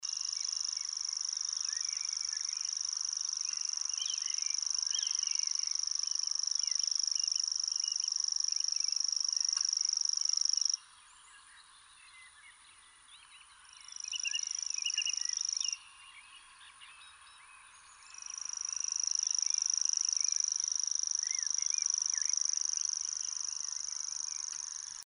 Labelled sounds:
Common Grasshopper Warbler (Locustella naevia)
- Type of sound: song
- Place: Meadow Nannhofen, Oberbayern, Bayern, Germany
- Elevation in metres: 550
- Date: 2017-06-01 22:00